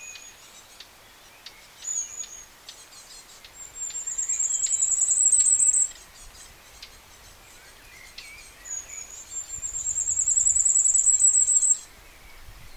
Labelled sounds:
Common Firecrest (Regulus ignicapilla)